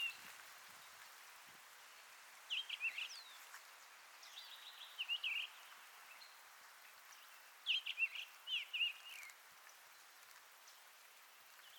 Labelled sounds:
Eastern Bluebird (Sialia sialis)
- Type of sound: song